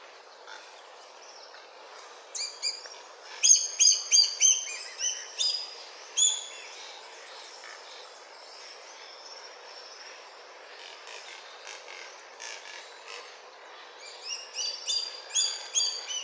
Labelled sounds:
Common Black Hawk (Buteogallus anthracinus)
- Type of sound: song